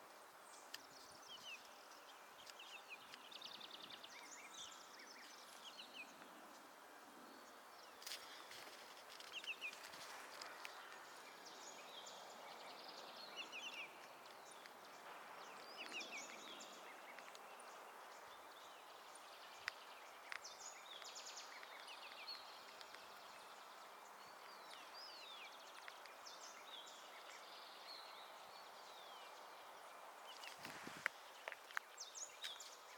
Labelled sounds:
Lesser Yellowlegs (Tringa flavipes)
- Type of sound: flight call
- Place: Cundinamarca, Bogotá D.C., Parque La Florida, Colombia
- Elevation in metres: 2500
- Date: 2016-05-04 08:10